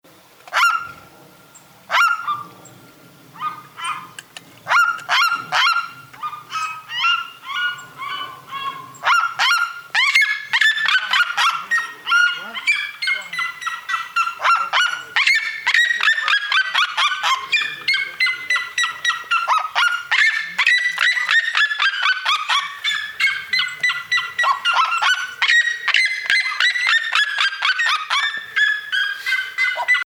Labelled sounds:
Red-legged Seriema (Cariama cristata)
- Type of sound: call
- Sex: female, male
- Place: San Bernardo Farm, Nova Friburgo, Rio de Janeiro, Brazil
- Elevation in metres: 1400
- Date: 2017-09-07 13:30
- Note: Male and female with an adult sized juvenile nearby, territorial call in response to playback, closest bird about 40ft. Habitat was weedy/shrubby pasture with adjacent patches of forest. Same pair as XC388099